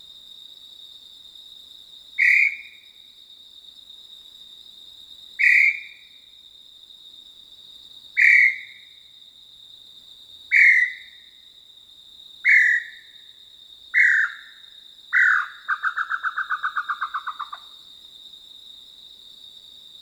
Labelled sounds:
Tataupa Tinamou (Crypturellus tataupa)
- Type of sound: song
- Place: Parque Estadual Lago Azul, Campo Mourão, Paraná, Brazil
- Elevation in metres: 650
- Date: 2021-10-11 00:30